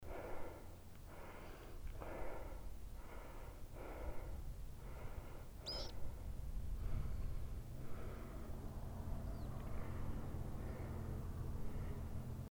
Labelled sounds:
Straight-billed Earthcreeper (Ochetorhynchus ruficaudus)
- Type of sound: call
- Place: El Quemado, cuesta Ruta 52, Jujuy, Argentina
- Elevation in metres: 4200
- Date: 2012-02-14 12:00